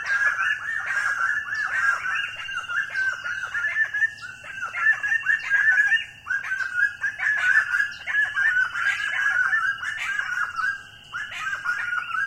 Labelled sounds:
Black-fronted Wood Quail (Odontophorus atrifrons)
- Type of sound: song